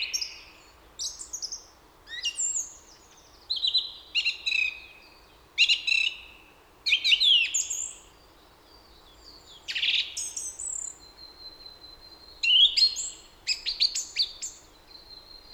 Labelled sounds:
Song Thrush (Turdus philomelos)
- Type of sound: song